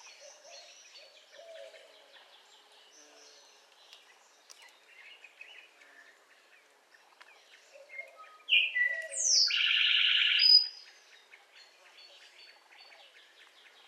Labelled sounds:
Sinaloa Wren (Thryophilus sinaloa)